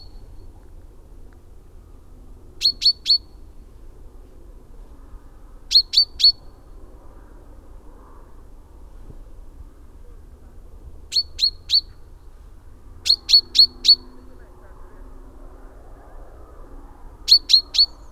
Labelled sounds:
Common Chaffinch (Fringilla coelebs)
- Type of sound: call
- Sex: male
- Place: Ryedale District (near West Lutton), North Yorkshire, England, United Kingdom
- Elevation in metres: 100
- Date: 2012-02-04 09:06
- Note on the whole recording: Chaffinch calling ... unfiltered ... parabolic reflector